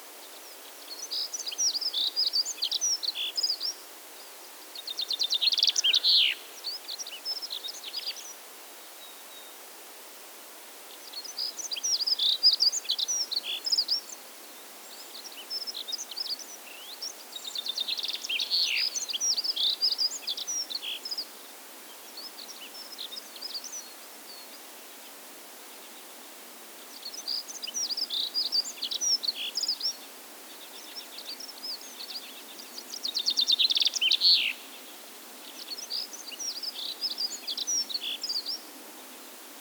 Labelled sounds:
Dunnock (Prunella modularis)
- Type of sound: song
- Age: adult
- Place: Gemeinde Brand bei Bludenz (near Brand bei Bludenz), Bludenz, Vorarlberg, Austria
- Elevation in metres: 1600
- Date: 2021-04-23 12:00